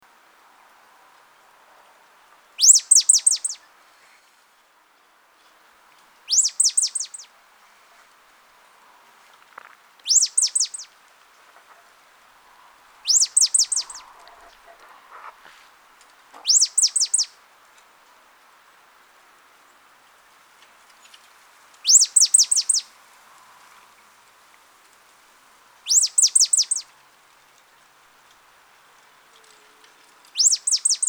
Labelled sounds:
Black-chested Sparrow (Peucaea humeralis)
- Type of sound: song
- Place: Microondas La Cumbre, Colima, Mexico
- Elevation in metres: 450
- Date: 2015-04-04 17:34
- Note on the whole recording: Probably same bird as XC352250, XC352251